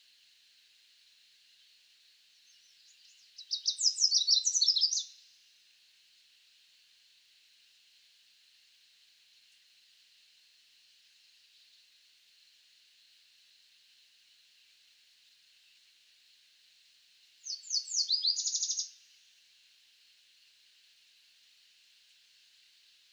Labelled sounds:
American Yellow Warbler (Setophaga aestiva)
- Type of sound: song